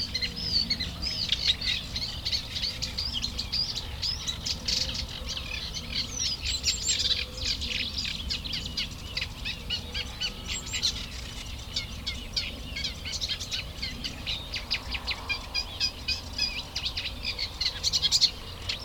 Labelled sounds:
Eurasian Reed Warbler (Acrocephalus scirpaceus)
- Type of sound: song